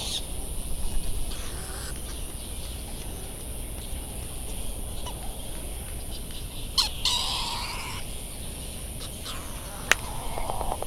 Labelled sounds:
Bonin Petrel (Pterodroma hypoleuca)